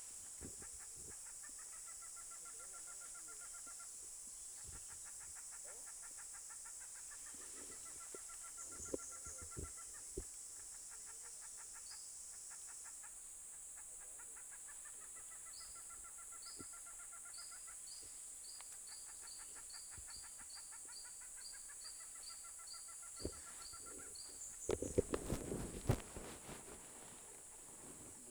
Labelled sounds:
Black-crowned Antshrike (Thamnophilus atrinucha)
- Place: Buenaventura, Valle del Cauca, Colombia
- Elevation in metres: 90
- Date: 2022-12-29 09:30